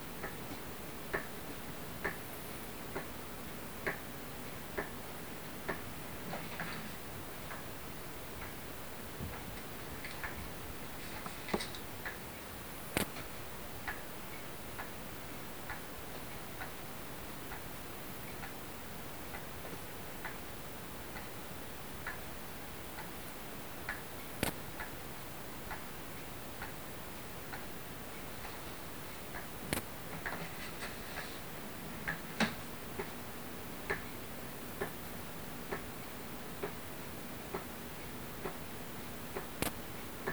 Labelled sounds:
Poecilimon lodosi
- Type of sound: calling song, female song
- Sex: female, male
- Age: adult
- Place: Manisa, Sipil Dagh Milli Parki (ca. 5 km südl. Manisa) (27° 26' E, 38° 33' N), elev. 1200 m, coll. K.-G. Heller, location: loc_HEL00003, Turkey
- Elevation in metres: 1200
- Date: 2000-07-01 22:30
- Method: studio recording
- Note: original filename: POLO0011.wav, mehrere Männchen singend, aber im Oszillogramm kaum zu erkennen